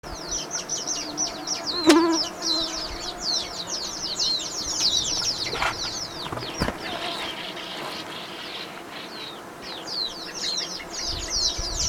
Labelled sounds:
Siberian House Martin (Delichon lagopodum)
- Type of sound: alarm call, flight call
- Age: adult
- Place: Momskiy Natsional'nyy Ulus, Sakha Republic, Russian Federation
- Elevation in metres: 360
- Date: 2021-07-09 09:00